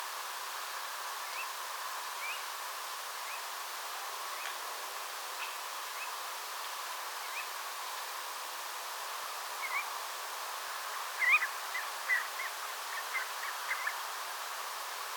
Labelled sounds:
Red Knot (Calidris canutus)
- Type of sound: nocturnal flight call
- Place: Arrondissement de Caen (near Feuguerolles-Bully), Calvados, Normandie, France
- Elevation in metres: 60
- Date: 2021-10-09 4:58
- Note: For a better listening quality, I reduced a little bit the spaces between the calls & applied an high-pass filter